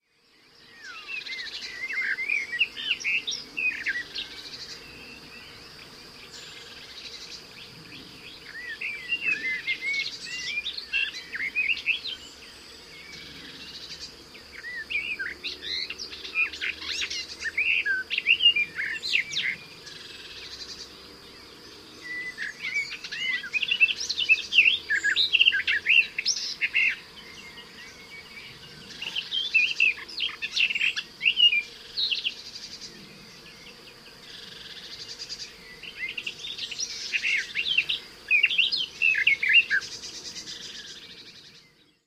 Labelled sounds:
Garden Warbler (Sylvia borin)
- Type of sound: song
- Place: Le Sappey, France
- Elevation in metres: 1000
- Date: 2011-06-13 14:20